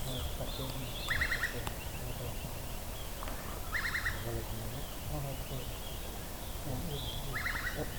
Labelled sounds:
Great Slaty Woodpecker (Mulleripicus pulverulentus)
- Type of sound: call
- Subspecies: harterti
- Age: adult
- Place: Tmatboey Community Managed Ecolodge (near Tmat Paeuy), Choam Ksant, Preah Vihear Province, Cambodia
- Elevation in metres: 60
- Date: 2023-02-17 15:30
- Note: Calling in the dry dipterocarp forest